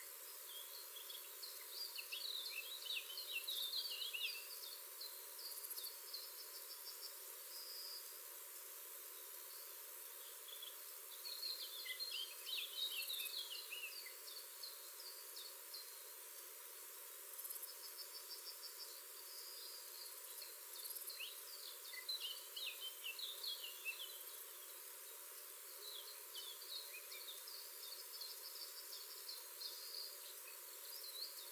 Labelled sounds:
Eurasian Blackcap (Sylvia atricapilla)
- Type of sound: song